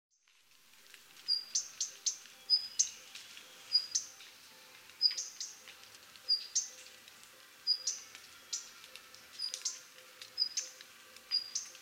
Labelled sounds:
Slaty-blue Flycatcher (Ficedula tricolor)
- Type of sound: call
- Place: Chopta, Kedarnath NP, Uttarakhand, India
- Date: 2019-04-18 14:30